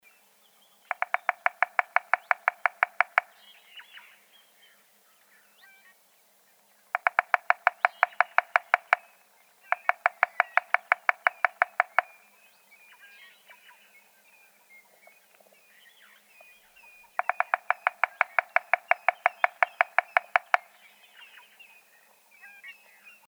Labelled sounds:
Bearded Woodpecker (Chloropicus namaquus)
- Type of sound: drumming
- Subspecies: namaquus
- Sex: male
- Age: adult
- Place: Dordabis, Khomas Region, Namibia
- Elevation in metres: 1500
- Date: 1965-12-14 08:30